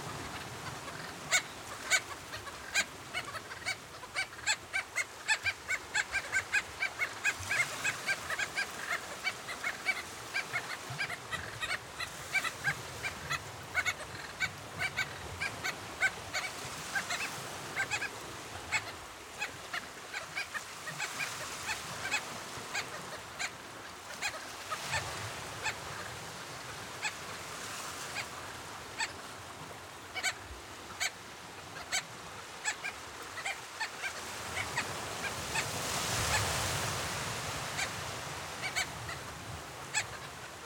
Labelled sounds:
Bridled Tern (Onychoprion anaethetus)
- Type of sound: call